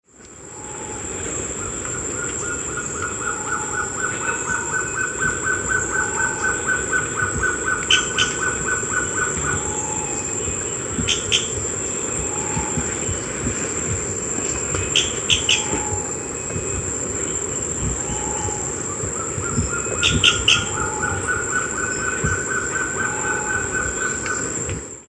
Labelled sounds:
Gartered Trogon (Trogon caligatus)
- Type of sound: song
- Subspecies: concinnus
- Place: Pichincha: Río Silanche N Simón Bolívar, Ecuador
- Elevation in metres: 480
- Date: 1997-07-30 08:30